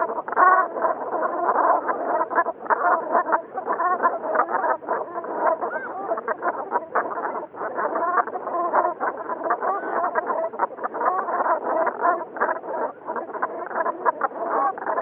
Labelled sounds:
Brant Goose (Branta bernicla)